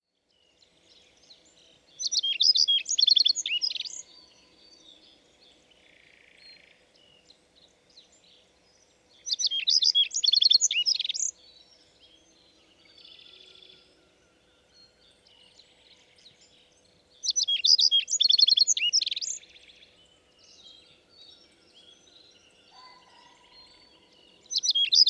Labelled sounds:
Yellow-throated Bunting (Emberiza elegans)
- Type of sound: song
- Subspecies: elegans
- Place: Muchinka, Russian Federation
- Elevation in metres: 160
- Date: 2016-05-19 05:48